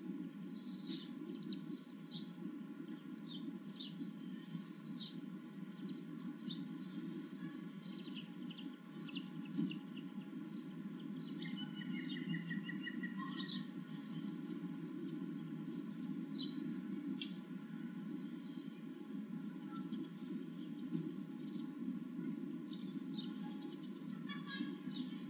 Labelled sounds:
Eurasian Blue Tit (Cyanistes caeruleus)